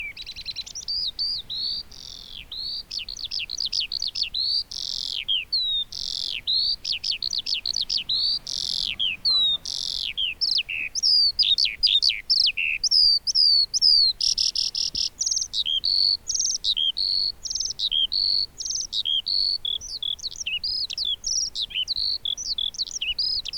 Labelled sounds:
Eurasian Skylark (Alauda arvensis)
- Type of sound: song
- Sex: male
- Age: adult
- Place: Pointe d'Aiguillon (near L'Aiguillon-la-Presqu'ile), Vendée, Pays de la Loire, France
- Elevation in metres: 0
- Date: 2022-06-10 11:30
- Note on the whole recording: Vegetated dune. Flight song